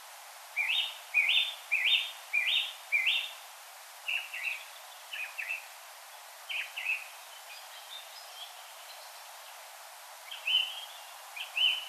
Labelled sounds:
Song Thrush (Turdus philomelos)
- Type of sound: song